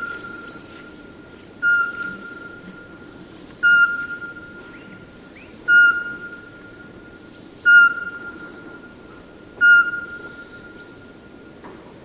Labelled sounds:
Eurasian Pygmy Owl (Glaucidium passerinum)
- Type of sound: song